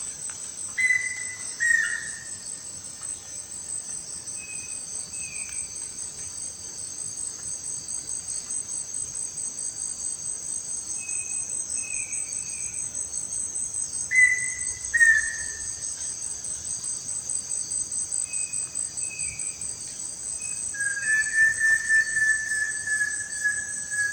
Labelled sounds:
Black-faced Antthrush (Formicarius analis)
- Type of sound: song